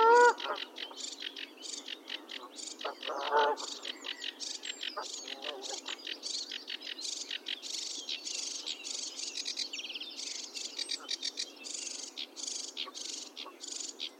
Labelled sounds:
Canada Goose (Branta canadensis)